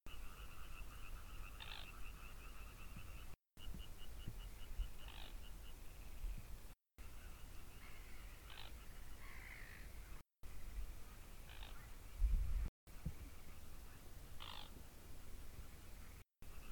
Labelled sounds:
Baillon's Crake (Zapornia pusilla)
- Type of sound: call